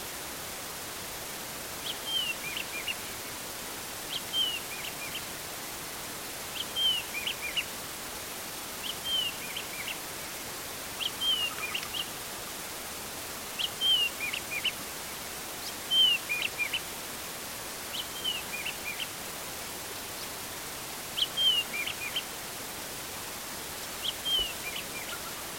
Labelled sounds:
White-browed Scrub Robin (Cercotrichas leucophrys)
- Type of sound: song